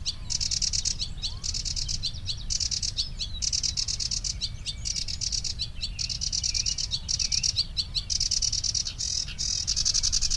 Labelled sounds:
Sedge Warbler (Acrocephalus schoenobaenus)
- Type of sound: song